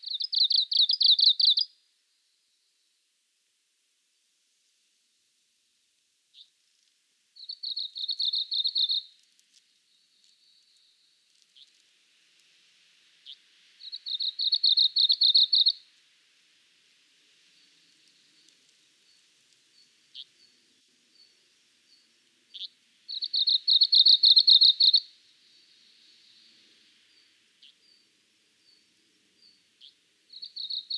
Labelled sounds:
Japanese Leaf Warbler (Phylloscopus xanthodryas)